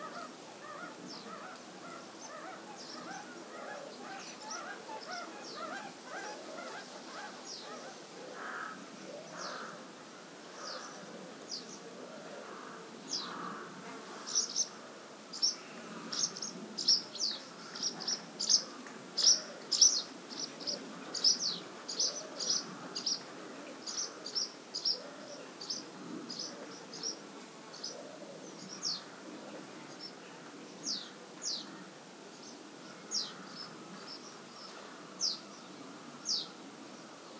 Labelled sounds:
Common House Martin (Delichon urbicum)
- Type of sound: call, flight call
- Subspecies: urbicum
- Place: Knott End-on-Sea, Fylde, Lancashire, England, United Kingdom
- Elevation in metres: 0
- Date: 2019-08-25 07:32